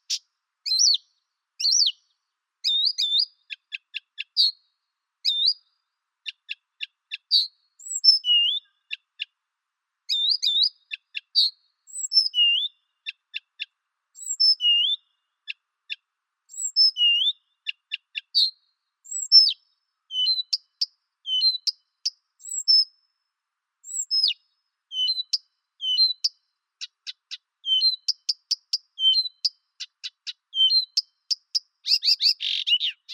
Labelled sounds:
Blyth's Reed Warbler (Acrocephalus dumetorum)
- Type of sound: song